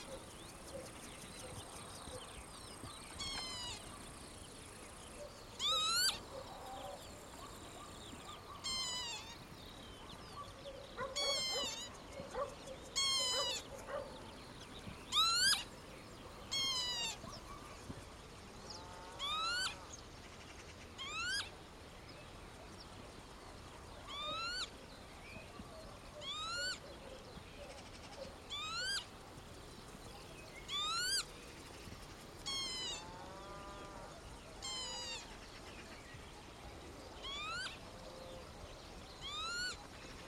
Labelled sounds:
Northern Lapwing (Vanellus vanellus)
- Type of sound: flight call